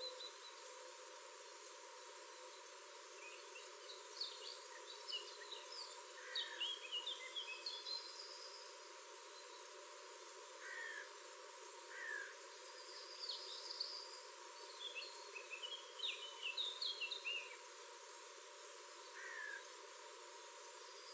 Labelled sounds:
Eurasian Blackcap (Sylvia atricapilla)
- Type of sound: song